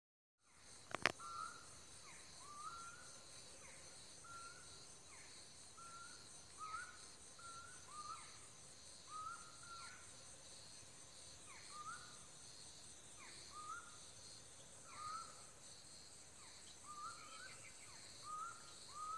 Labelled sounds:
Short-tailed Nighthawk (Lurocalis semitorquatus)
- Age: adult
- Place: Puerto Iguazú, Iguazú, Misiones, Argentina
- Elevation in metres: 170
- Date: 2018-10-25 19:30